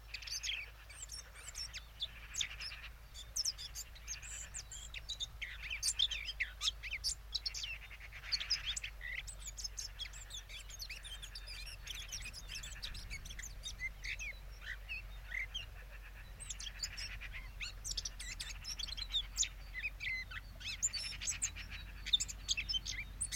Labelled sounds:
Eurasian Blackcap (Sylvia atricapilla)
- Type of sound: song